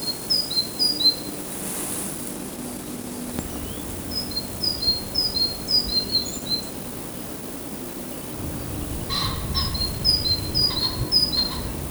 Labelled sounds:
Great Tit (Parus major)